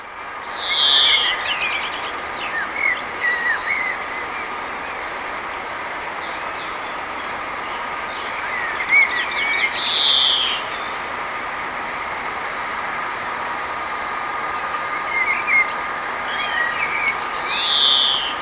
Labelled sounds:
European Greenfinch (Chloris chloris)
- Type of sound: call
- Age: adult
- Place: Great Britain (near Kinver), Staffordshire, England, United Kingdom
- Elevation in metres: 80
- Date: 2021-05-25 11:30
- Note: Nasal " tweeze" call